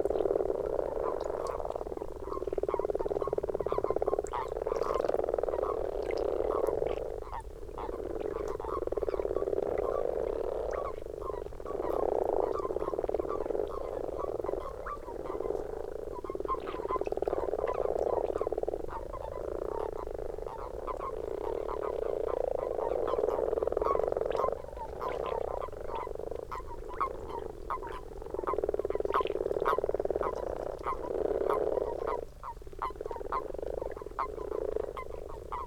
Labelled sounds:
Common Frog (Rana temporaria)
- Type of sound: advertisement call